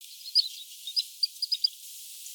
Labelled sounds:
Little Bee-eater (Merops pusillus)
- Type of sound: call
- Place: Bariadi, Shinyanga Region, Tanzania
- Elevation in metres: 1600
- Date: 2018-06-11 10:30